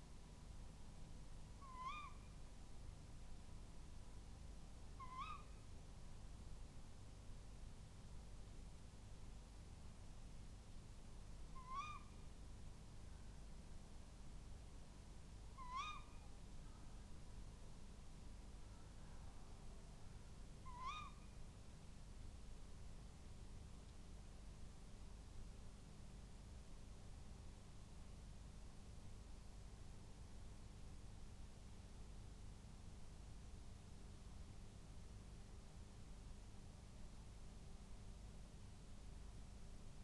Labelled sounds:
Tawny Owl (Strix aluco)
- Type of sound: call